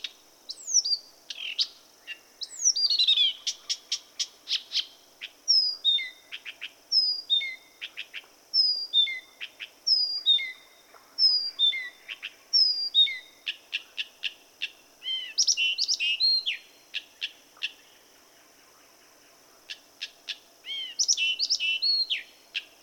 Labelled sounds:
Blyth's Reed Warbler (Acrocephalus dumetorum)